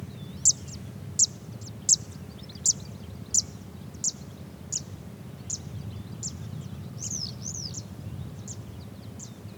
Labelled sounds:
Zitting Cisticola (Cisticola juncidis)
- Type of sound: flight call
- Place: Cabanas de Tavira (near Cabanas), Tavira, Faro, Portugal
- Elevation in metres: 0
- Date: 2019-05-25 10:56